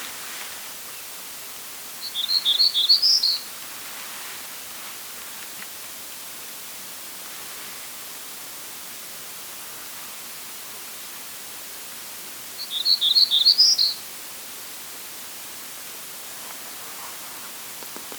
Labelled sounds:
Black-throated Grey Warbler (Setophaga nigrescens)
- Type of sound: song
- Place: Schulman Grove, White Mountains, Inyo, California, United States
- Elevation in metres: 3100
- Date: 2022-06-09 09:00